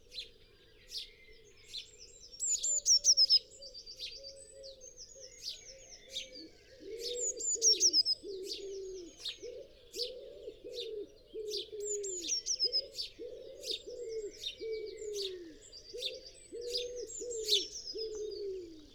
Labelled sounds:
Eurasian Blue Tit (Cyanistes caeruleus)
- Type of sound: call